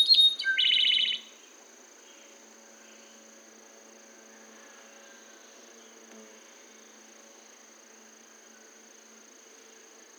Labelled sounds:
Slate-colored Solitaire (Myadestes unicolor)
- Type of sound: song